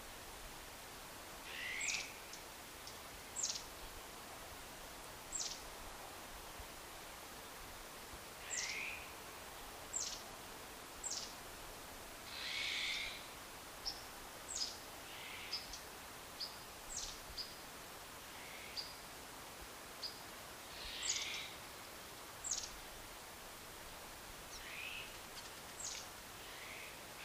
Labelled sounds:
Great Tit (Parus major)
- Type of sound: call